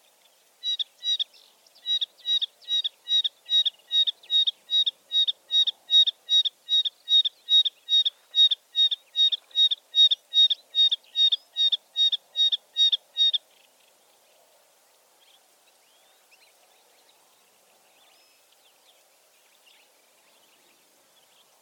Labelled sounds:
Karoo Eremomela (Eremomela gregalis)